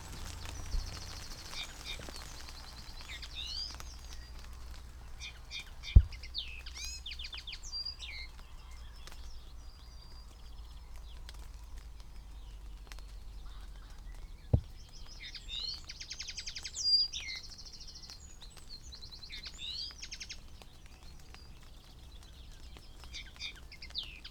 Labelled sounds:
Common Linnet (Linaria cannabina)
- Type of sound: song